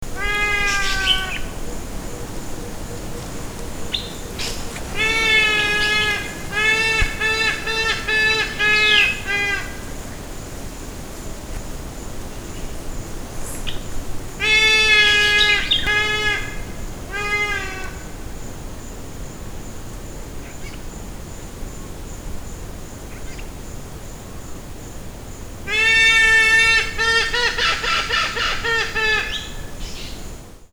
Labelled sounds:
Trumpeter Hornbill (Bycanistes bucinator)
- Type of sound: call
- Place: Malindi, Kilifi, Kenya
- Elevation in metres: 20
- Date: 2013-08-29 08:30